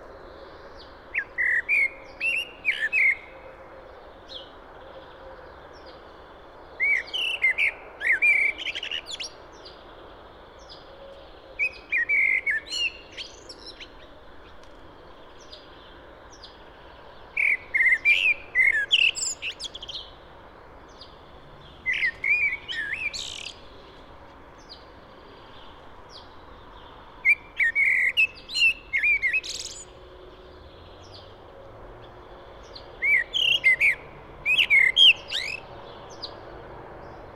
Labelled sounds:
Common Blackbird (Turdus merula)
- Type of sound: song